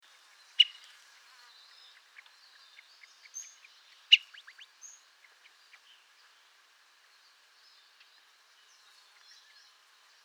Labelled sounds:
Curve-billed Thrasher (Toxostoma curvirostre)
- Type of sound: begging call
- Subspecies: celsum
- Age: juvenile
- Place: Portal, Arizona, United States
- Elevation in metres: 1400
- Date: 2022-05-22 09:09
- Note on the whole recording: calls (begging or position?) by fledged, semi-independnet juvenile; an adult in the background; likely the same bird recorded earlier-- XC777186 (better of the loud position note)